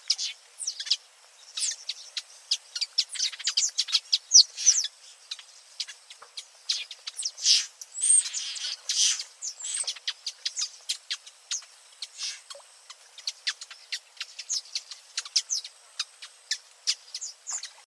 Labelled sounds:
Black-headed Weaver (Ploceus melanocephalus)